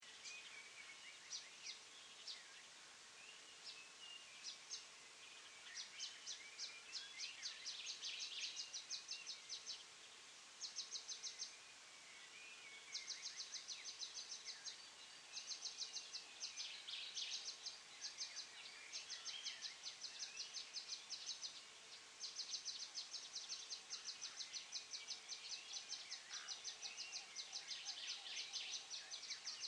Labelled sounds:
Moreau's Sunbird (Cinnyris moreaui)
- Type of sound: call
- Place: Luwalo-area, Ndundulu forest, Udzungwa Mts., Tanzania
- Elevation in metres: 1880
- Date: 2007-02-23 06:22